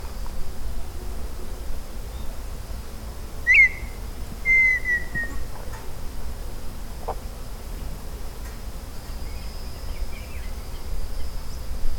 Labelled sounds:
Red-winged Tinamou (Rhynchotus rufescens)
- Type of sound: song
- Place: Vilhena, Rondônia, Brazil
- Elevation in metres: 600
- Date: 2023-08-28 10:00